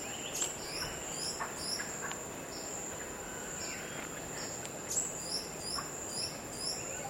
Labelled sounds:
White-bellied Emerald (Chlorestes candida)
- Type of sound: song
- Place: Omega Lodge, El Naranjo, La Ceiba, Honduras
- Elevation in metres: 220
- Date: 2017-04-04 02:00